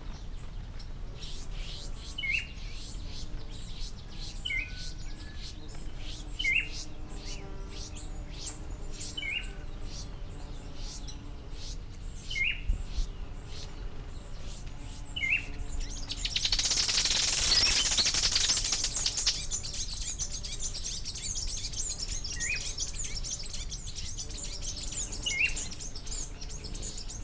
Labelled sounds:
Superciliaried Hemispingus (Thlypopsis superciliaris)